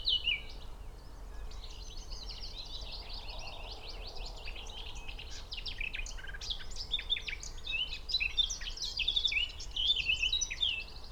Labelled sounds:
Eurasian Blackcap (Sylvia atricapilla)
- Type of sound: song